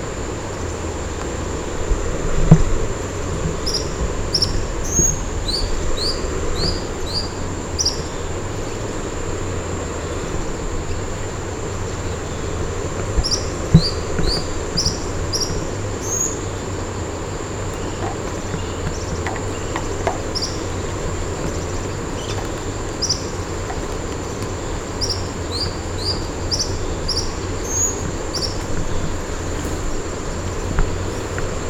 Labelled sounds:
Scaly-breasted Hummingbird (Phaeochroa cuvierii)
- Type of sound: song